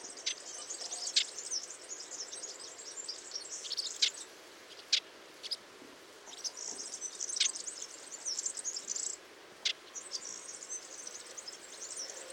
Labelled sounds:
Balearic Warbler (Curruca balearica)
- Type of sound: call
- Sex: male
- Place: Serra de Tramuntana (near Pollença), Illes Balears, Illes Balears, Spain
- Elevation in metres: 60
- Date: 2018-04-07 11:00